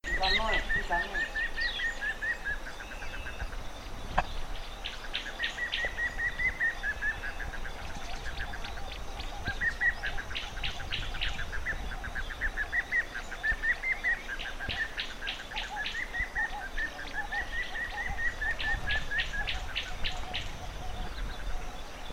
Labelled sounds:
Black Scimitarbill (Rhinopomastus aterrimus)
- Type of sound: call
- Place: Mole National Park, Ghana
- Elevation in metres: 460
- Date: 2013-09-19 10:00